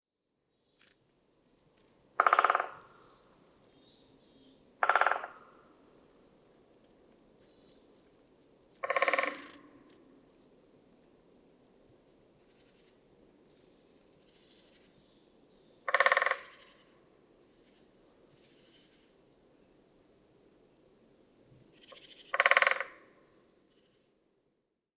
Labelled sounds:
Great Spotted Woodpecker (Dendrocopos major)
- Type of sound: drumming, song
- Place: Norra Långsbo, Delsbo, Hälsingland, Sweden
- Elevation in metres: 50
- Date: 2021-12-26 10:08
- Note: Recorded: General observations: Stand of aspens in an area with farmlands and mixed forests. Woodpecker drums from the top of an aspen. Temperature: -8°C/17.6°F. Patches of snow. Northerly light breeze. Recording remarks: Drumming rounds between 0.5–0.6 seconds with 20 strikes per second each round. Odd season for drumming/song. Other distinguishable species: Recording equipment: Dodotronic Hi-sound Stereo AOL Parabolic Microphone, Sony PCM-A10 Recorder